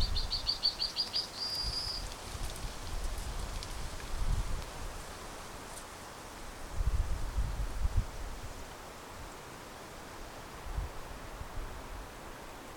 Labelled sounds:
Yellowhammer (Emberiza citrinella)